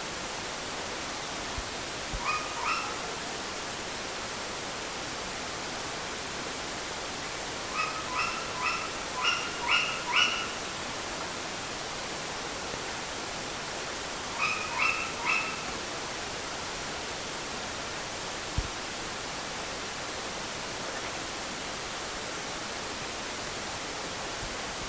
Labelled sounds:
Tawny Owl (Strix aluco)
- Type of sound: call